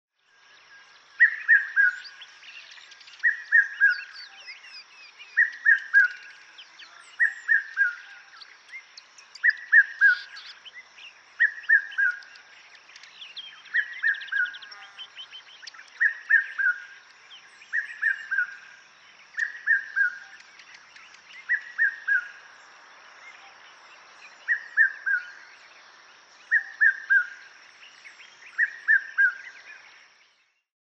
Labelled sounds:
Red-chested Cuckoo (Cuculus solitarius)
- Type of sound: song
- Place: Kilimanjaro Golf and Wildlife Estate, Usa River, Arusha, Tanzania
- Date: 2019-10-28 13:30